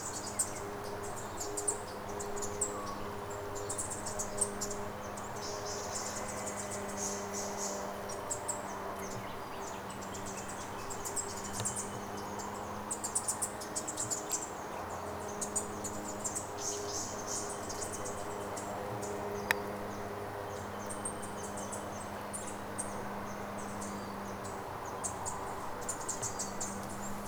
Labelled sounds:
Striated Thornbill (Acanthiza lineata)
- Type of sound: call